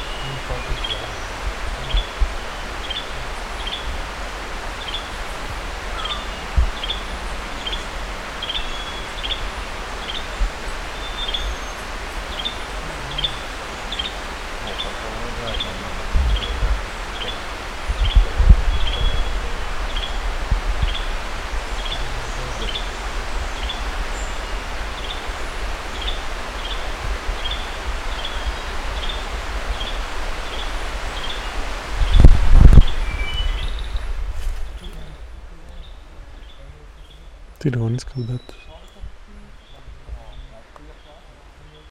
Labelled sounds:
Long-tailed Silky-flycatcher (Ptiliogonys caudatus)
- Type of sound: call